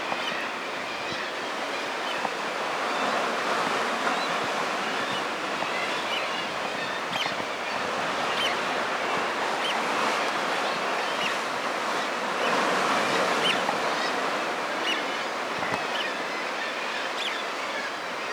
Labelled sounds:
Common Murre (Uria aalge)